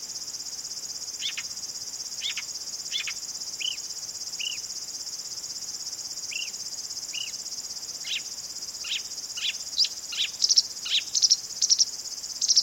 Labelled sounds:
Marsh Warbler (Acrocephalus palustris)
- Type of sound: song